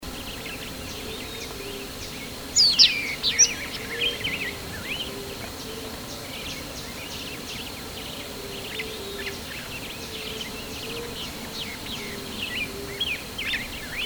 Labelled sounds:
Greenish Elaenia (Myiopagis viridicata)
- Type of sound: calls
- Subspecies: viridicata
- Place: Salta: Gallinato, 1370 m, Argentina
- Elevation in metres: 1370
- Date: 2022-12-31 06:59